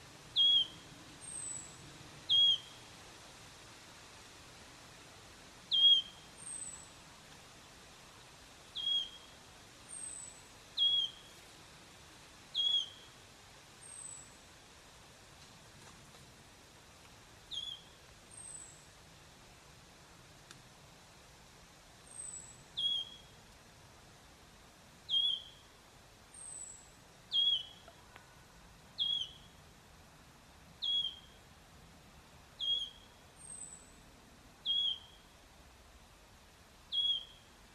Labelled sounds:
Wood Warbler (Phylloscopus sibilatrix)
- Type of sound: call